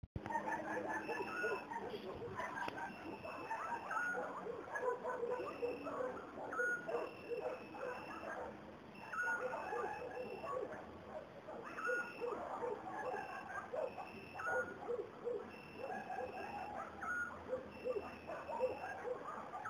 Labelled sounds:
Eurasian Scops Owl (Otus scops)
- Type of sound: call
- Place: Albeștii Pământeni, Comuna Albeștii de Argeș, Județul Argeș, Romania
- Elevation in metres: 500
- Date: 2019-08-12 23:45